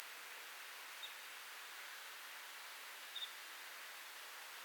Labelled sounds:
Curlew Sandpiper (Calidris ferruginea)
- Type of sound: nocturnal flight call
- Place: Plaça Vila VNG - Catalunya, Spain
- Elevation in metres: 20
- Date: 2022-09-14 05:41